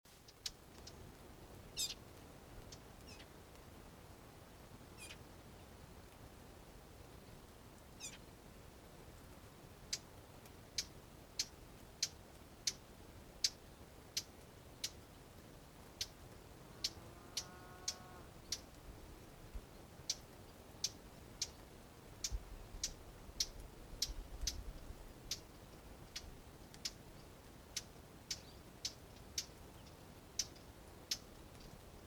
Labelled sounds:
Eurasian Blackcap (Sylvia atricapilla)
- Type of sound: alarm call, call
- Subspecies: atlantis
- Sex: male
- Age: adult
- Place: Riba do Cerrado das Vacas, Corvo, Açores, Portugal
- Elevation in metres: 260
- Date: 2020-10-30 16:00
- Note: Adult male Blackcaps calling to each other in a Juniper tree